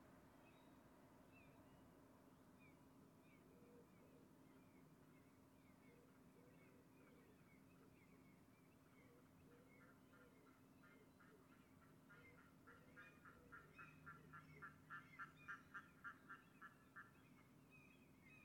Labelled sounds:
Red-throated Loon (Gavia stellata)
- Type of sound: call, nocturnal flight call
- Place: Arvika, Arvika Municipality, Värmlands län, Sweden
- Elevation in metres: 80
- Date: 2022-07-04 04:00